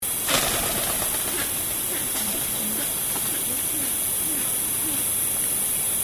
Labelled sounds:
Pink Pigeon (Nesoenas mayeri)
- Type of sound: call
- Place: Ile aux Aigrettes, Mauritius
- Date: 2002-02-27 10:00
- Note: calls made after a short flight - possibly alarm notes